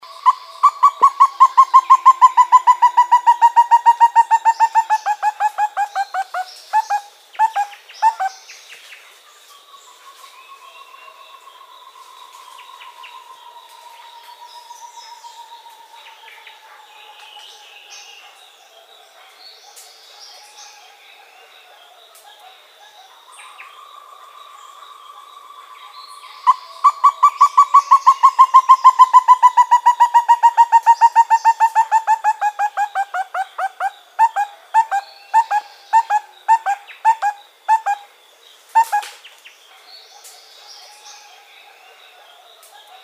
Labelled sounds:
Stresemann's Bristlefront (Merulaxis stresemanni)
- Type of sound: song
- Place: Balbina Forest, Bahia, Brazil
- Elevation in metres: 800
- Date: 2011-08-09